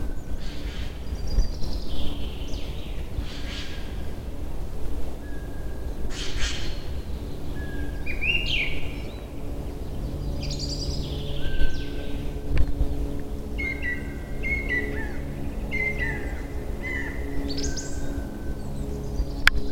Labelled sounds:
Eurasian Jay (Garrulus glandarius)
- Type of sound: imitation
- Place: Kampinos National Park (near Roztoka), warszawski zachodni, mazowieckie, Poland
- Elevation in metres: 100
- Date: 2018-04-05 09:30
- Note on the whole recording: mimicry tof pygmy owl (Glaucidium passerinum) Jay responds for stimulation of the pygmy owl. Playback used - the voices of pygmy owl